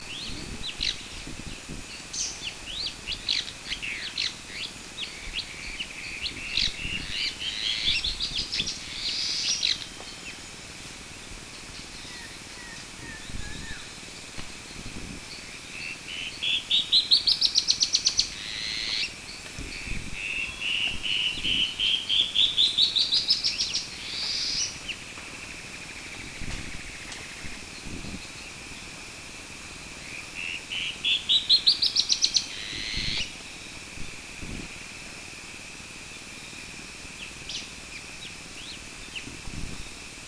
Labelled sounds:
Dusky-throated Antshrike (Thamnomanes ardesiacus)
- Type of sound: song
- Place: Los Indios, Pando, BO, Bolivia
- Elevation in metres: 150
- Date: 2005-10-17 06:40
- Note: track T221. Habitat: Tall riverine forest. Weather: Overcast. Perch height: 3m. Distance to observer: 12m. Id-ed by: Voice+Sight. Sex of main vocalizer: M. Number vocalizing: 2